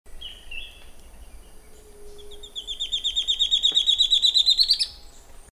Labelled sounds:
Rufous Gnateater (Conopophaga lineata)
- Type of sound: song
- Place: São josé dos Campos/SP, Brazil
- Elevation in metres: 700
- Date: 2010-03-25 09:50